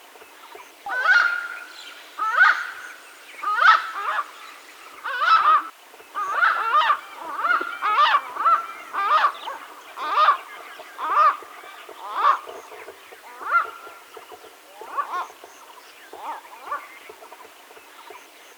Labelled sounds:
Grey-headed Fish Eagle (Haliaeetus ichthyaetus)
- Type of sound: call, duet
- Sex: female, male
- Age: adult
- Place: Nagaon (near Bagori), Central Assam Division, Assam, India
- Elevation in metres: 100
- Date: 2024-02-12 10:30
- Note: two birds calling, one of them sitting in a tree while the other one was flying over at low altitude - probably a pair